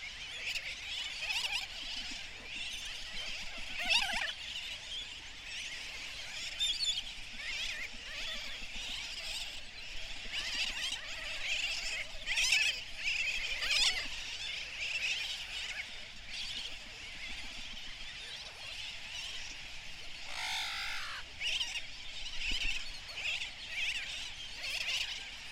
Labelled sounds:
Sooty Tern (Onychoprion fuscatus)
- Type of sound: call